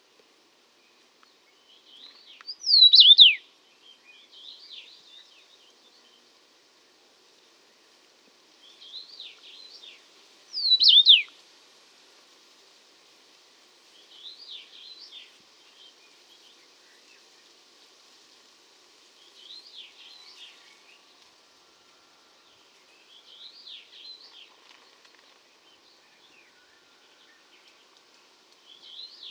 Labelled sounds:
Common Rosefinch (Carpodacus erythrinus)
- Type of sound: song